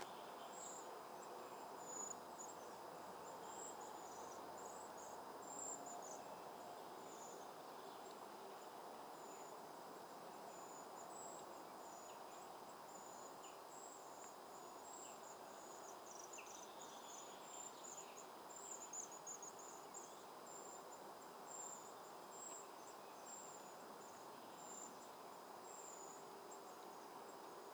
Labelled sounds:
Eurasian Treecreeper (Certhia familiaris)
- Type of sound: call